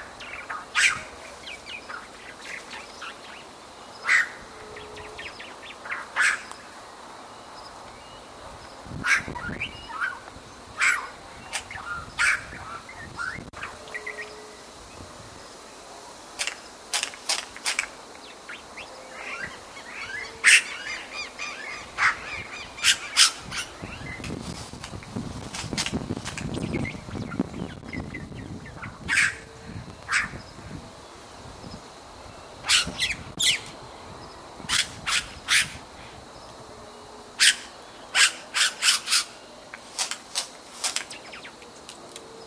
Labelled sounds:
Red-rumped Cacique (Cacicus haemorrhous)